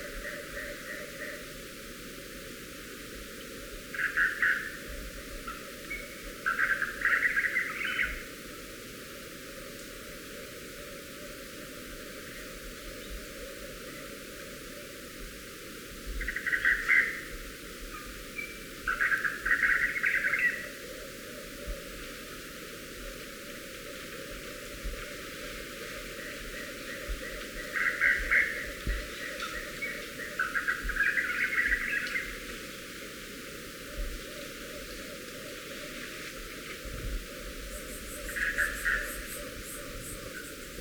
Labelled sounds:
Little Greenbul (Eurillas virens)
- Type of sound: song